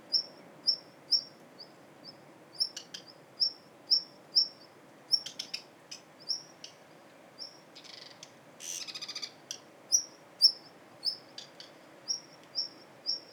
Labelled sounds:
Black Redstart (Phoenicurus ochruros)
- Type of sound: call